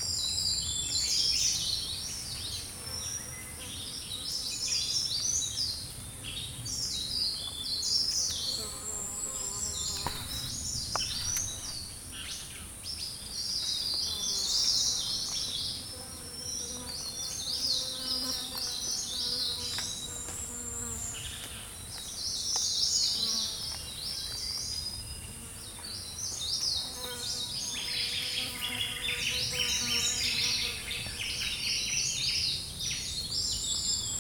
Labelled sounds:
Mountain Leaf Warbler (Phylloscopus trivirgatus)
- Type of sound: song